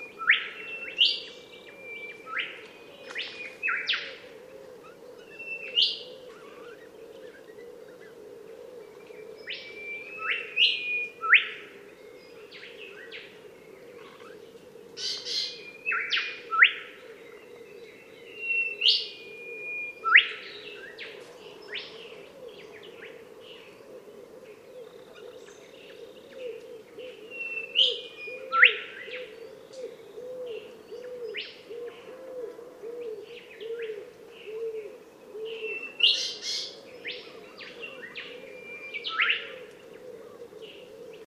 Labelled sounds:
Melanesian Whistler (Pachycephala chlorura)
- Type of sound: song